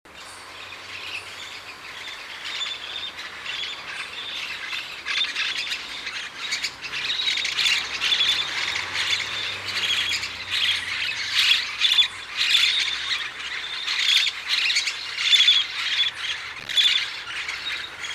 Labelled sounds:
Brown-backed Parrotlet (Touit melanonotus)
- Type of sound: call
- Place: Ubatuba, SP. Praia Vermelha do Sul, Brazil
- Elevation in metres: 10
- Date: 2009-02-24 10:53
- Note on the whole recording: members of same flock recorded earlier